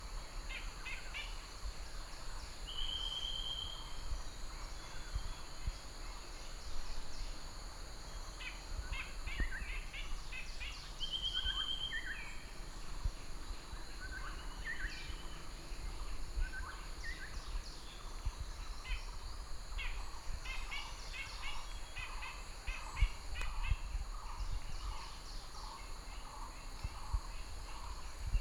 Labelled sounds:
White-throated Bulbul (Alophoixus flaveolus)
- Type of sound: call
- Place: Garbhanga Forest (near Guwahati), Kamrup Metropolitan, Assam, India
- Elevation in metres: 90
- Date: 2019-04-22 08:00